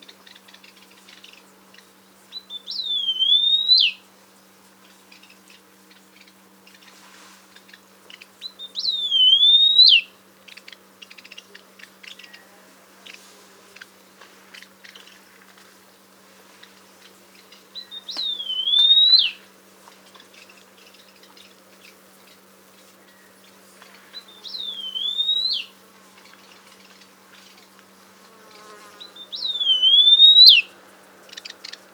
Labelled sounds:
Sunda Bush Warbler (Horornis vulcanius)
- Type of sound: song